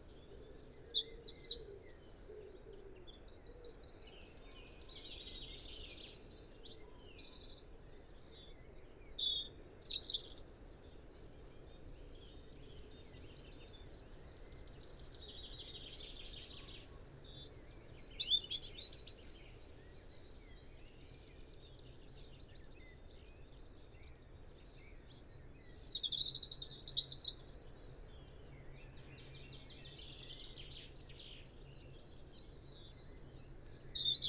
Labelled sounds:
European Robin (Erithacus rubecula)
- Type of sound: song